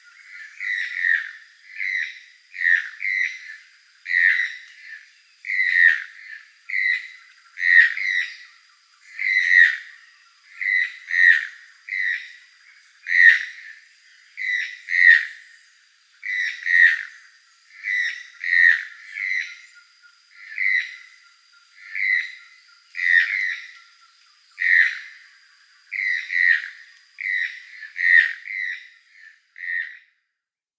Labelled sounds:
Channel-billed Toucan (Ramphastos vitellinus)
- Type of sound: song
- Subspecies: ariel
- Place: Reserva Ecológica de Guapi Açu (REGUA), RJ, Brazil
- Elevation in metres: 30
- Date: 2015-08-22 07:30